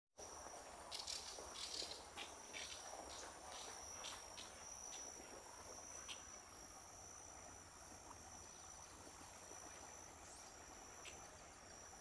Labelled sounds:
Green Kingfisher (Chloroceryle americana)
- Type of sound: song
- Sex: female
- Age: adult
- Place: Acacías, Meta, Colombia
- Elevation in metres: 550
- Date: 2019-11-13 09:00
- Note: A female was seen in a artificial swamp from an agroturistic farm. In the site a male and other female was close to this individual. The song was made by this female after foraging in the water. Sometimes, the other individuals used to make vocalizations when one of them forage in the surface of the water. Around this place, there are fish farming of Oreochromis mossambicus